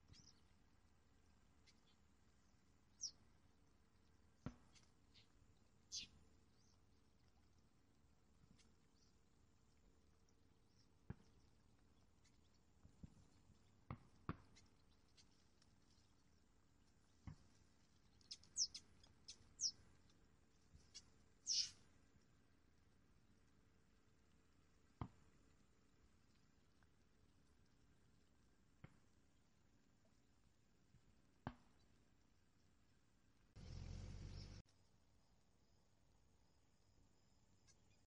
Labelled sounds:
Black-headed Weaver (Ploceus melanocephalus)